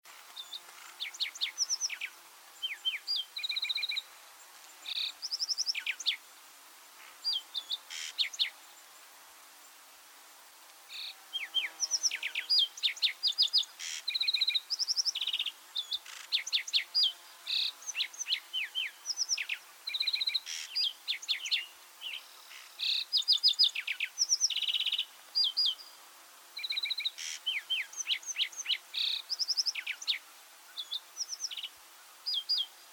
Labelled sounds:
Lark Sparrow (Chondestes grammacus)
- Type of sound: song
- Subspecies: strigatus
- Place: Walker Pass, Kern, California, United States
- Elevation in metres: 1800
- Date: 1995-06-23
- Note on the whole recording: rather unstructured song; annotated as recorded "mid-a.m."